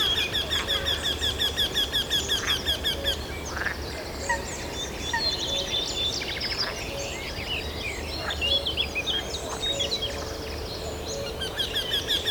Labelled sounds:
Eurasian Wryneck (Jynx torquilla)
- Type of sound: song